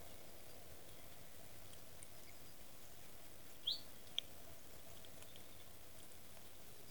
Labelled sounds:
Common Chiffchaff (Phylloscopus collybita)
- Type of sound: call
- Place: Coddstown, Wexford, County Wexford, Ireland
- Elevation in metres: 0
- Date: 2023-10-24 17:30